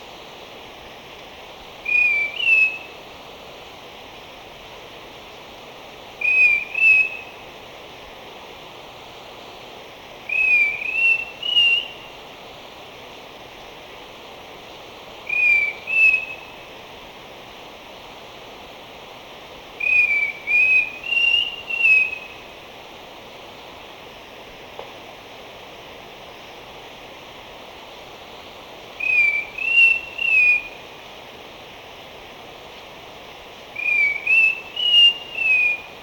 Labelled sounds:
Long-billed Thrush (Zoothera monticola)
- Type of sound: song